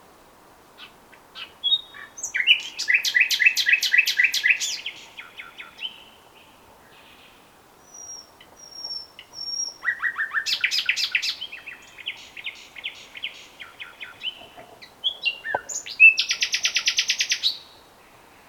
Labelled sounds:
Common Nightingale (Luscinia megarhynchos)
- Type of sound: song